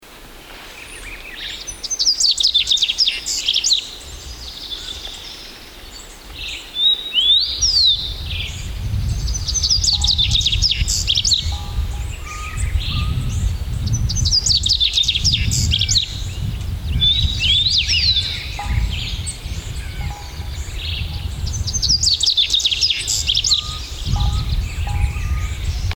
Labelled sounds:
Double-collared Seedeater (Sporophila caerulescens)
- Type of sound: song
- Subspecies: caerulescens
- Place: Laguna Esmeralda, Bolivia
- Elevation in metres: 2100
- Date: 2019-02-17 09:10